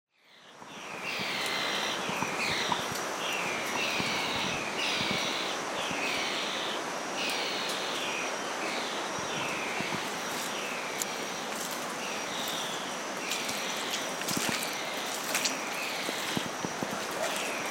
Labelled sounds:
Northern Chestnut-tailed Antbird (Sciaphylax castanea)
- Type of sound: alarm call
- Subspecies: castanea
- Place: Reserva Maicu, Nangaritza, Zamora Chinchipe, Ecuador
- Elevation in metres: 850
- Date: 2014-08-02 08:00